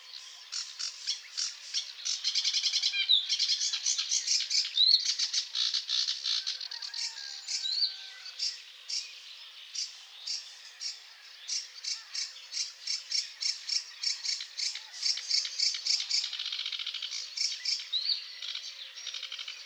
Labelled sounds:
Sedge Warbler (Acrocephalus schoenobaenus)
- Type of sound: song
- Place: Saulnay, Indre, Centre-Val de Loire, France
- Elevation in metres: 100
- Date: 2021-04-18 07:11